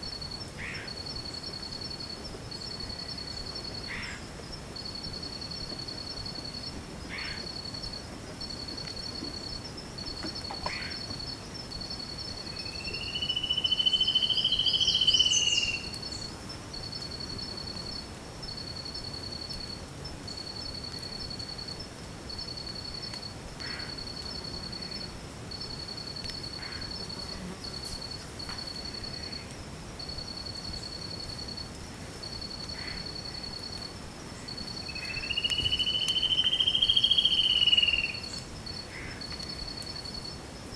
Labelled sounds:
Spot-backed Antshrike (Hypoedaleus guttatus)
- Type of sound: song